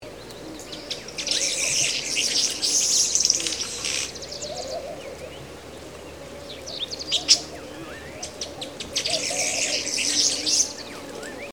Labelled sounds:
Rüppell's Weaver (Ploceus galbula)
- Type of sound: call, song
- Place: Dhofar Governorate, Oman
- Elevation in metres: 600
- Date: 2018-11-15 15:50